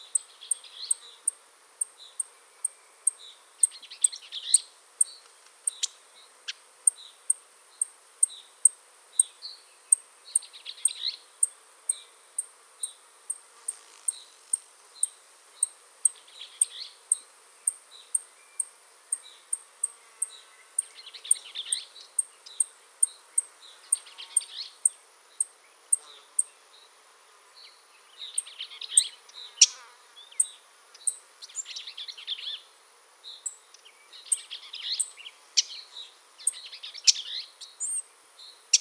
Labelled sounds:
Five-striped Sparrow (Amphispizopsis quinquestriata)
- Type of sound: alarm call